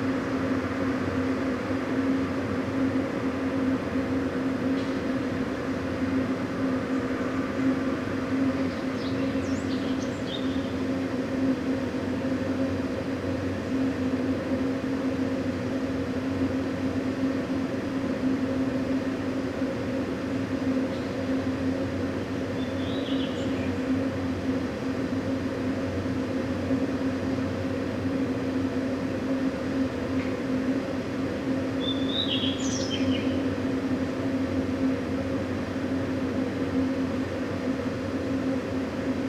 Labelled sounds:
Common Redstart (Phoenicurus phoenicurus)
- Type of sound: song